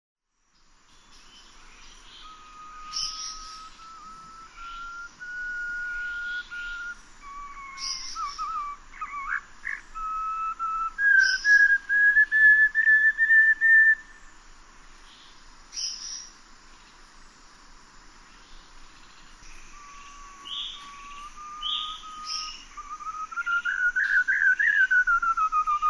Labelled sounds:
Blue-shouldered Robin-Chat (Cossypha cyanocampter)
- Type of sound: song
- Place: Semuliki National Park, Bundibugyo, Western Region, Uganda
- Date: 2022-06-21 15:00
- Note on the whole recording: Mimicry